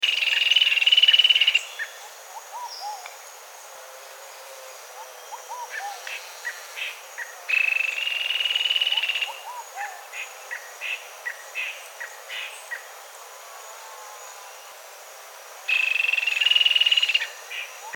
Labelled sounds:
Guianan Streaked Antwren (Myrmotherula surinamensis)
- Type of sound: song
- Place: road to the Rio Cuyuni east of Tumeremo, Bolivar, Venezuela
- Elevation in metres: 200
- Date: 2006-12-30 08:30